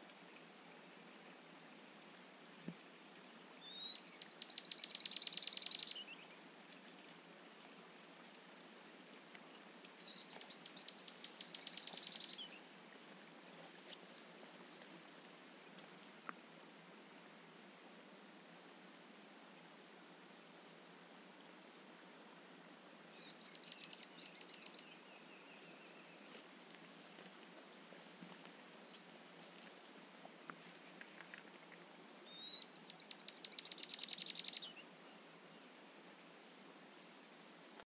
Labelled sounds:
Itatiaia Spinetail (Asthenes moreirae)
- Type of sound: song